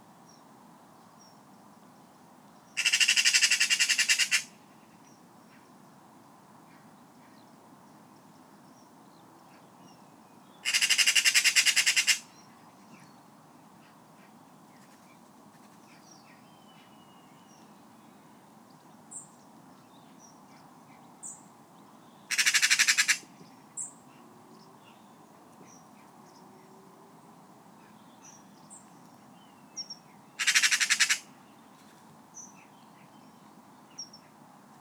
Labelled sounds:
Eurasian Magpie (Pica pica)
- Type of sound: call